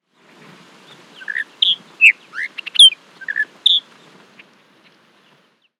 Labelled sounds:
Black-throated Whipbird (Psophodes nigrogularis)
- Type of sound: duet, song
- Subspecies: nigrogularis
- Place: Arpenteur Nature Reserve, Cheynes Beach, Western Australia, Australia
- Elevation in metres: 30
- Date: 2017-07-27 07:30